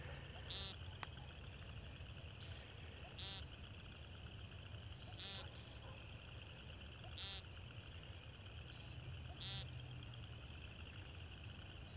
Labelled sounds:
American Woodcock (Scolopax minor)
- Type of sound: call
- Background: Killdeer (Charadrius vociferus)
- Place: 4 (near Benton), Bossier Parish, Louisiana, United States
- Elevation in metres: 70
- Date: 2015-02-08 18:35
- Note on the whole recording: Fol XC217831 Near last series of calls before all fell silent. Bird also relocating short distance. Metadata regarding closest calling bird. I felt quite sure by this time that closest barking dog just after 20 secs was coyote. The group had been calling from the same direction slightly more west and getting closer at this point, with dogs mostly sounding farther to the northwest